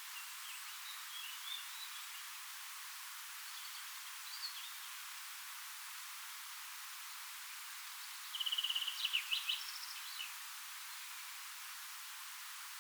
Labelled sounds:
Common Chaffinch (Fringilla coelebs)
- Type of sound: song